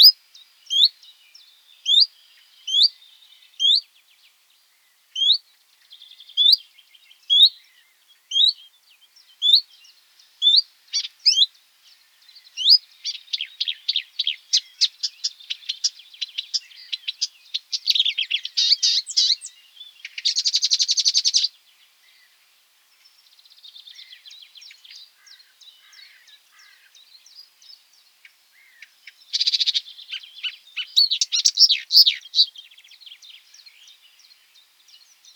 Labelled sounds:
Marsh Warbler (Acrocephalus palustris)
- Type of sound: song